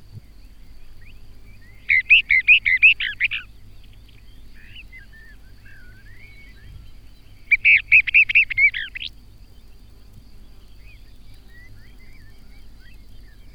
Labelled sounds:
Western Orphean Warbler (Curruca hortensis)
- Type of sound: song